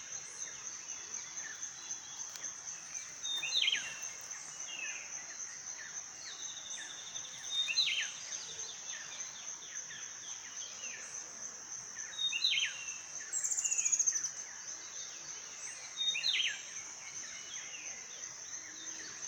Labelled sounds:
Rufous-breasted Wren (Pheugopedius rutilus)
- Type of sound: song